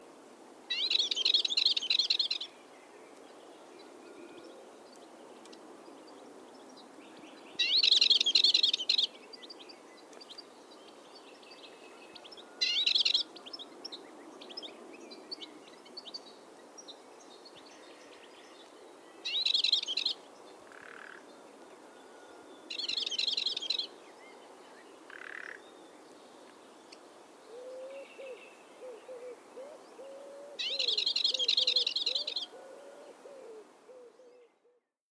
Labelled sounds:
Balearic Warbler (Curruca balearica)
- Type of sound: song
- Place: Son Real, Mallorca, Spain
- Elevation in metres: 0
- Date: 2018-04-13 10:00
- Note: same ind. as XC411067 & XC411068